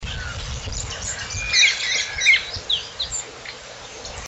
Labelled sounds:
Great Thrush (Turdus fuscater)
- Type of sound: call
- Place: El Porongo - RVS Laquipampa, Peru
- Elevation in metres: 2100
- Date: 2010-11-12 6:20